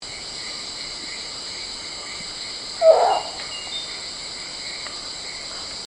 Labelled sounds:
Zigzag Heron (Zebrilus undulatus)
- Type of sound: song
- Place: Rio Cristalino, Alta Floresta, Mato Grosso, Brazil
- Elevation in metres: 260
- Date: 2018-10-18 17:30
- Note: About 30ft away in igapo forest